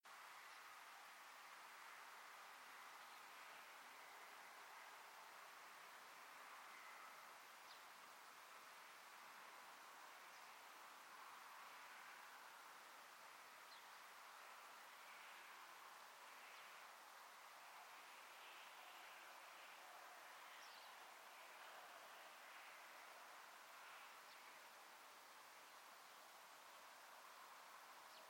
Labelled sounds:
Tawny Pipit (Anthus campestris)
- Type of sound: flight call
- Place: FRAMERIES Place (near Frameries), Hainaut, Wallonie, Belgium
- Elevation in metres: 100
- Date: 2016-09-13 08:30
- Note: sur la fin de l'enregistrement, ressemble à un pipit rousseline mais il ya un cri que je ne connais pas entre les deux